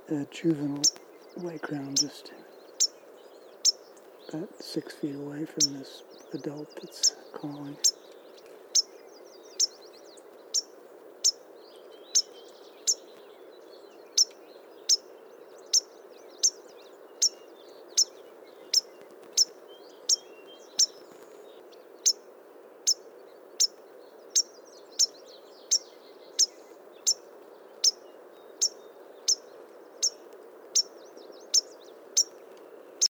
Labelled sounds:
White-crowned Sparrow (Zonotrichia leucophrys)
- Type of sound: alarm call